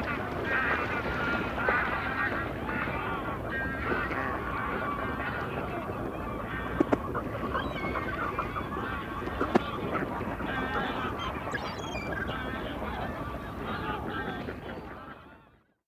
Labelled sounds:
Common Merganser (Mergus merganser)
- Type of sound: call